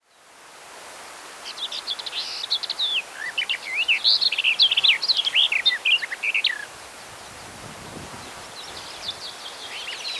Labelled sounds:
Garden Warbler (Sylvia borin)
- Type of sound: imitation, song, mimicry/imitation
- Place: Laterns (near Damüls), Bregenz, Vorarlberg, Austria
- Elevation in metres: 1800
- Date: 2021-06-28 09:10